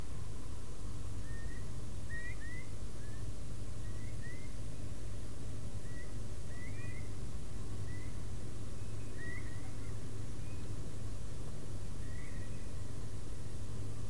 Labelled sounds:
Eurasian Curlew (Numenius arquata)
- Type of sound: flight call, nocturnal flight call
- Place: Great Britain (near Hunmanby), North Yorkshire, England, United Kingdom
- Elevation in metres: 60
- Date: 2020-08-07 00:42